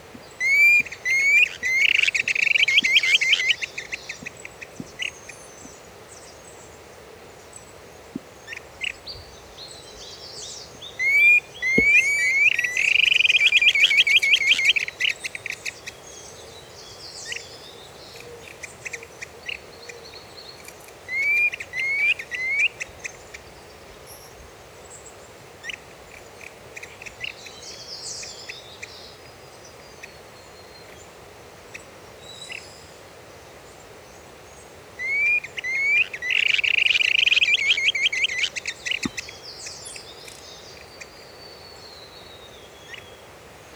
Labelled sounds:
Planalto Tyrannulet (Phyllomyias fasciatus)
- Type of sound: song
- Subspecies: brevirostris
- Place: Pousada dos Lobos, Itamonte, Minas Gerais, Brazil
- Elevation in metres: 1800
- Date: 2023-02-20 06:40